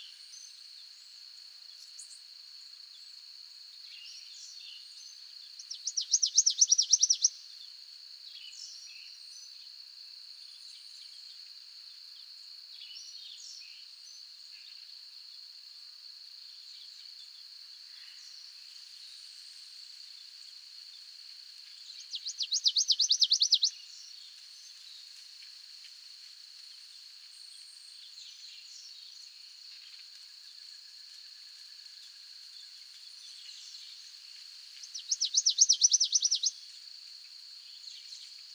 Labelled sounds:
Hooded Yellowthroat (Geothlypis nelsoni)
- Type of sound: song